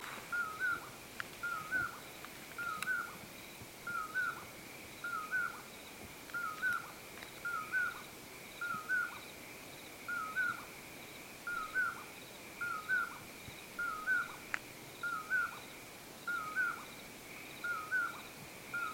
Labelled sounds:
Common Poorwill (Phalaenoptilus nuttallii)
- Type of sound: song
- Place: Millard Canyon Campground, Los Angeles County, California, United States
- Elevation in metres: 550
- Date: 2016-05-17 21:32
- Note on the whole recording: Recorded in chaparral on a south-facing slope on a bright moonlit night. Temperature: about 15 C. Equipment: Sony PCM-M10 recorder and a Sennheiser MKE-400 microphone. Modifications to the file: cropped slightly at the beginning